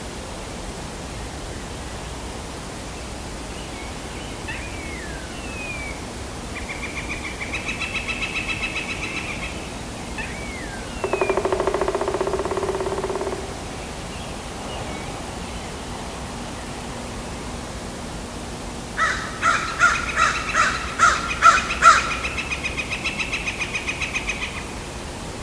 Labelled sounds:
Pileated Woodpecker (Dryocopus pileatus)